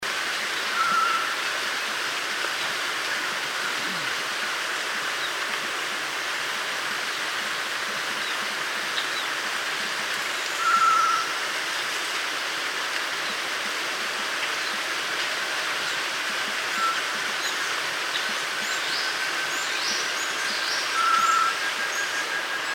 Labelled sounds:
Solitary Tinamou (Tinamus solitarius)
- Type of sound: song
- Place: Intervales State Park. Carmo road, Brazil
- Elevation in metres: 600
- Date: 2003-10-29 09:10